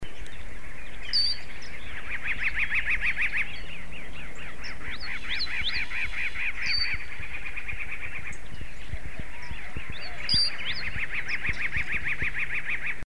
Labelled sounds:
Loggerhead Shrike (Lanius ludovicianus)
- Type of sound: call
- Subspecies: nelsoni
- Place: Punta Arena, Baja Sur, Mexico
- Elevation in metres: 10
- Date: 2007-03-21 07:00
- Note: the high 'skree' calls (3x)